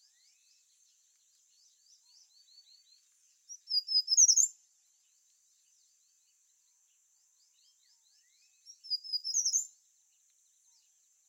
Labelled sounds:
Cabanis's Wren (Cantorchilus modestus)
- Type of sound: song